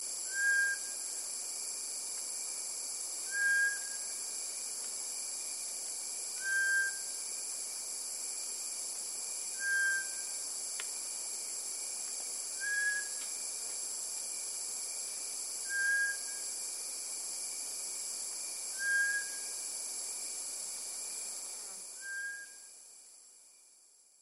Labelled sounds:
Fire-crested Alethe (Alethe castanea)
- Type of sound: song
- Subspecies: castanea
- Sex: male
- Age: adult
- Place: Mikongo, Lope, Ogooué-Ivindo, Gabon
- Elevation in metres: 420
- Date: 2024-02-12 16:30